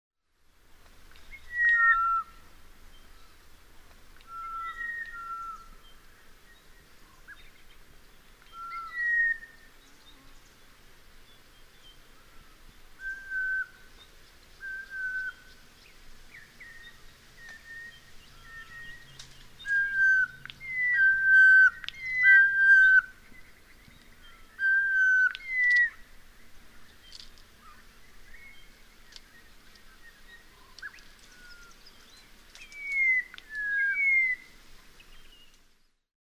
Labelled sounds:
White-winged Chough (Corcorax melanorhamphos)
- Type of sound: call
- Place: Patchewollock Bushland Reserve, Victoria, Australia
- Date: 2023-10-18 09:00